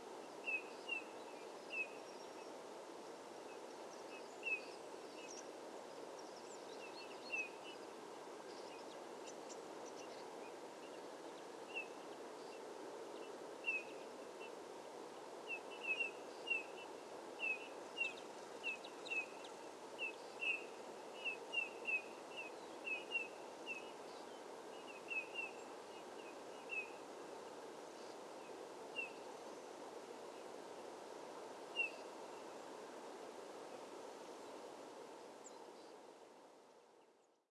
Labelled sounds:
Eurasian Bullfinch (Pyrrhula pyrrhula)